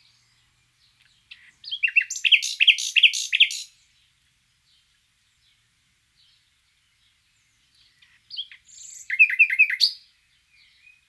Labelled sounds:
Common Nightingale (Luscinia megarhynchos)
- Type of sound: song